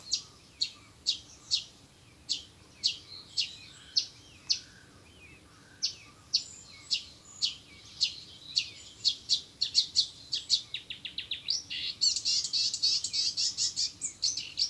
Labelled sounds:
Marsh Warbler (Acrocephalus palustris)
- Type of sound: dawn song
- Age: adult
- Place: Svinninge, Österåker Municipality, Stockholms län, Sweden
- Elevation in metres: 30
- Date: 2023-06-25 05:10